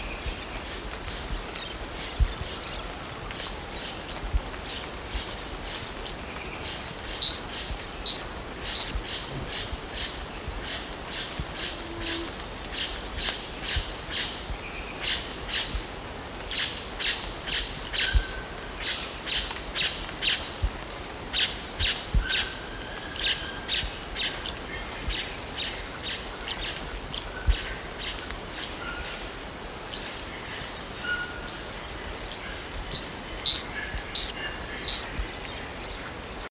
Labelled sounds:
Yellow-olive Flatbill (Tolmomyias sulphurescens)
- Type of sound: call, song
- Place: Itatiaia National Park. Rio Maromba trail, Brazil
- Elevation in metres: 2400
- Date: 1997-11-05 07:44
- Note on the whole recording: montane forest - beside nest